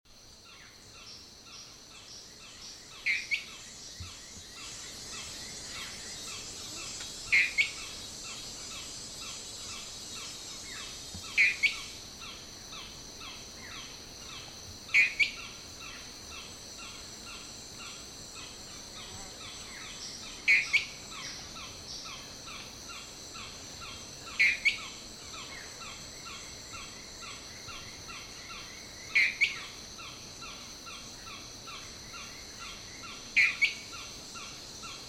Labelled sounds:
Dwarf Tyrant-Manakin (Tyranneutes stolzmanni)
- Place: PNN Chiribiquete, cunaré- Amú, Colombia
- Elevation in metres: 350
- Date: 2001-01-02